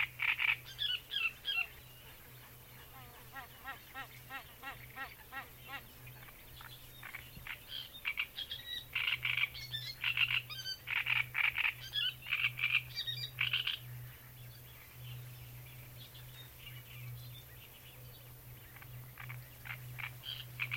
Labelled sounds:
Great Reed Warbler (Acrocephalus arundinaceus)
- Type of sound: song